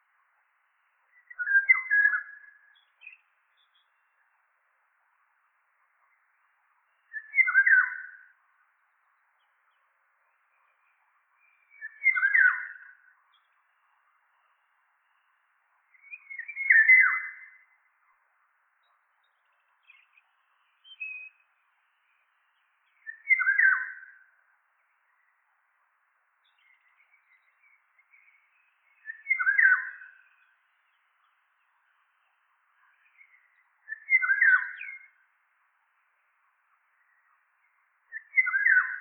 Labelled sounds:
Eurasian Golden Oriole (Oriolus oriolus)
- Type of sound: song